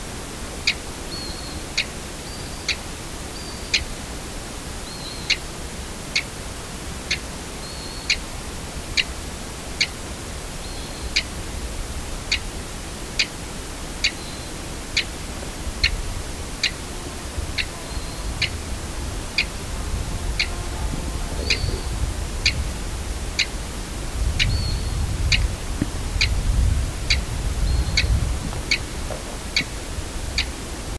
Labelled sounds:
Monte Yellow Finch (Sicalis mendozae)
- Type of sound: contact call at dusk